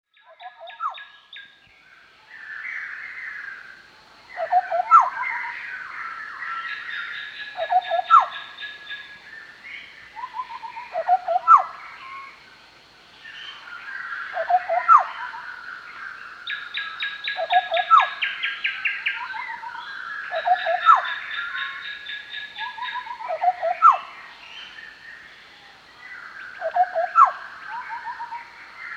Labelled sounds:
Large Scimitar Babbler (Erythrogenys hypoleucos)
- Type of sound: song
- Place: Khao Yai National Park, Nakhon Ratchasima, Thailand
- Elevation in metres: 500
- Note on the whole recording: score for deep, rich song